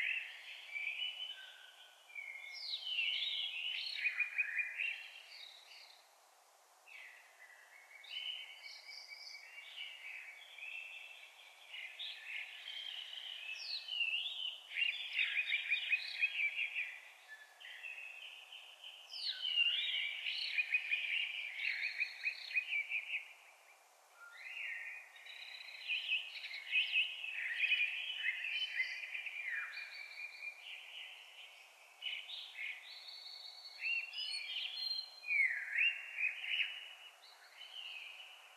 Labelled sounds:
Chinese Blackbird (Turdus mandarinus)